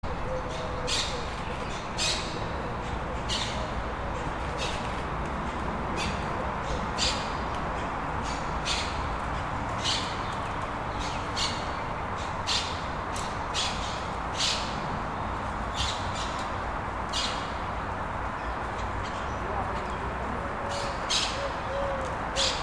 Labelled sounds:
Monk Parakeet (Myiopsitta monachus)
- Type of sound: call
- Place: parque del prado, sevilla, andalucía, Spain
- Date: 2014-12-02
- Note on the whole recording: Contact calls of two birds. Urban noise in background. Great park with hornamental trees and palms. Llamadas de contacto de dos ejemplares. Ruido urbano de fondo. Un parque con grandes árboles hornamentales y palmeras